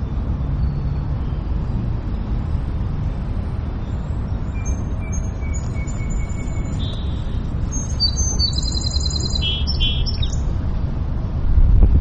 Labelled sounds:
Song Sparrow (Melospiza melodia)
- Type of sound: song